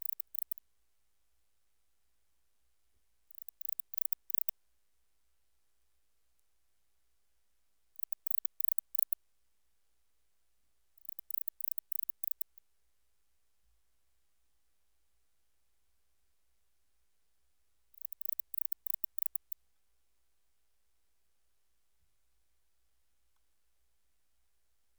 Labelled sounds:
Balkan Saw Bush-cricket (Barbitistes yersini)
- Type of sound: calling song